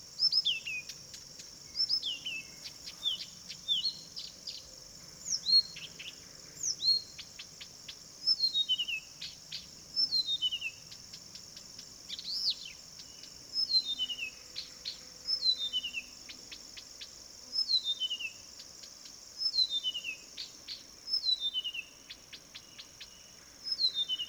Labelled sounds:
Blyth's Reed Warbler (Acrocephalus dumetorum)
- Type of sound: song